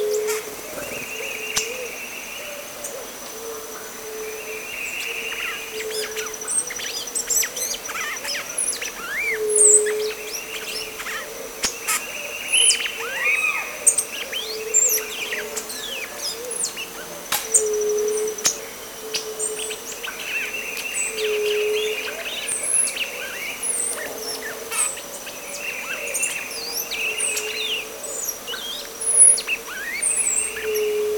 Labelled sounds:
Black-goggled Tanager (Trichothraupis melanops)